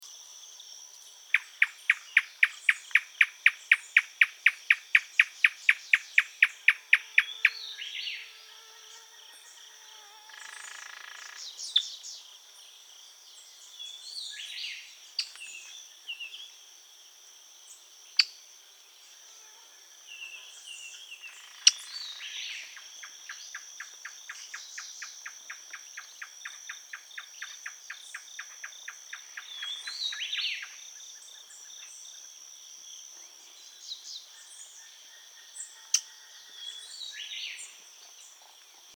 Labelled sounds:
Maranon Crescentchest (Melanopareia maranonica)
- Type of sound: call, song
- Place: Las Juntas, Cajamarca, Peru
- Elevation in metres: 600
- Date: 2010-01-06 0:30